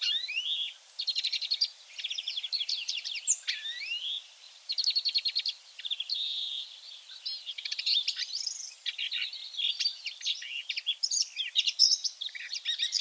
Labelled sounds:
Marsh Warbler (Acrocephalus palustris)
- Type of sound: call, song, subsong
- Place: Lümanda vald, Saaremaa, Estonia
- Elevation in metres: 0
- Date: 2017-06-08 09:43